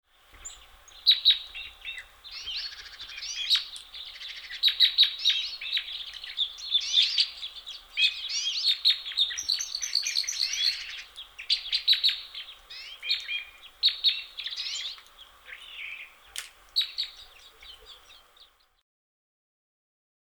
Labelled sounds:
Red Crossbill (Loxia curvirostra)
- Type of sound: call
- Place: Gmina Lipowiec Kościelny, Mława County, Masovian Voivodeship, Poland
- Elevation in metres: 160
- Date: 2014-02-03 10:30